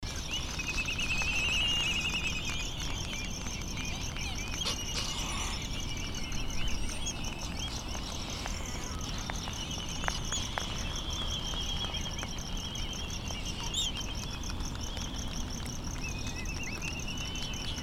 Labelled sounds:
Laysan Albatross (Phoebastria immutabilis)
- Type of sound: begging call, call, song
- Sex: female, male
- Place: Sand Island Midway Atoll, United States
- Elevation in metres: 10
- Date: 2012-03-14 04:00
- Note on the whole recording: Laysan albatross and bonin petrel soundscape ... open mics